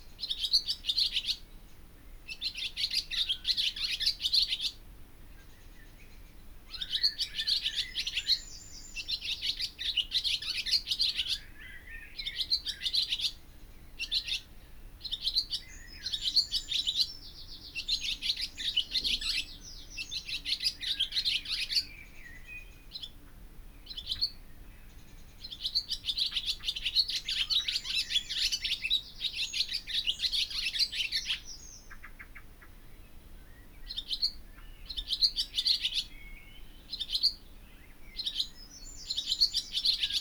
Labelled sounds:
Barn Swallow (Hirundo rustica)
- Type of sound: song